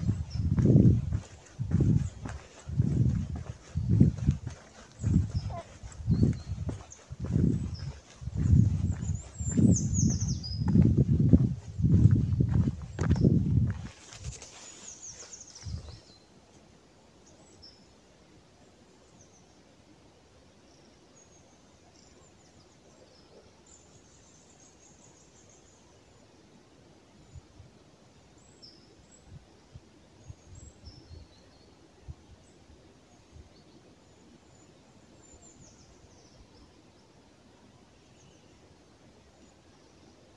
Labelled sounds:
Eurasian Treecreeper (Certhia familiaris)